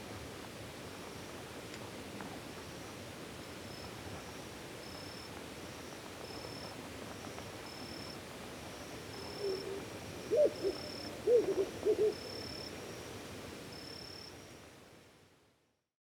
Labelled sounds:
African Wood Owl (Strix woodfordii)
- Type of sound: song